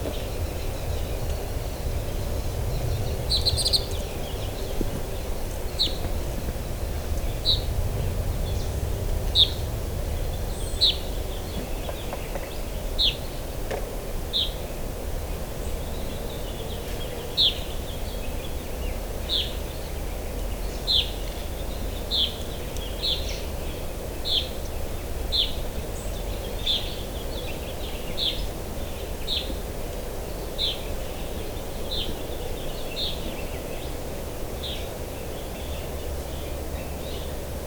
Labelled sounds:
Canyon Wren (Catherpes mexicanus)